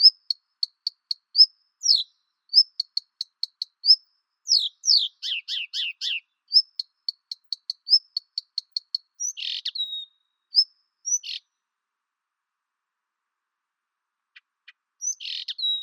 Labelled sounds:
Blyth's Reed Warbler (Acrocephalus dumetorum)
- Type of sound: song